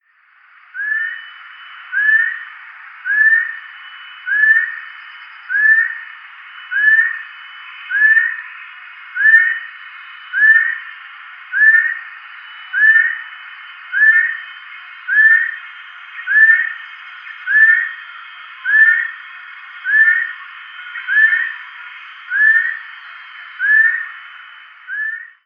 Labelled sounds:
Rufous-collared Kingfisher (Actenoides concretus)
- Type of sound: song
- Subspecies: concretus
- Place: Besitang, Kabupaten Langkat, Sumatera Utara, Indonesia
- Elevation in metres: 40
- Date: 2017-04-27 10:36
- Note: Recording equipment: Marantz PMD-661 mkIII / Sennheiser ME 67 Recording modified with Audacity 2.2.0: - normalized (-0.50 dB) - high pass filter (1500 Hz / rolloff 48 dB) - low pass filter (2500 Hz / rolloff 36 dB) - fade in /fade out